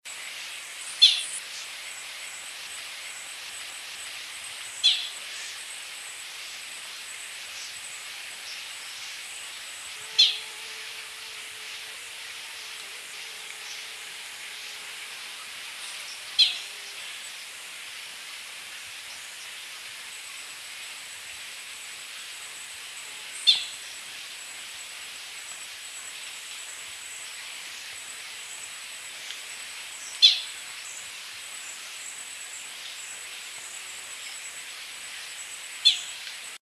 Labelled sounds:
Kinglet Manakin (Machaeropterus regulus)
- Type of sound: song
- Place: CEPLAC Una, Una, Bahia, Brazil
- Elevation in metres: 80
- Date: 2008-06-22 11:50
- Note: DCB 621-10